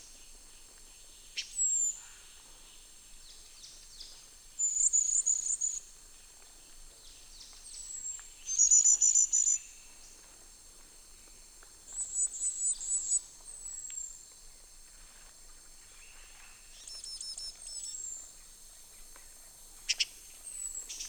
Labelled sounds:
Yellow-eyed Black Flycatcher (Melaenornis ardesiacus)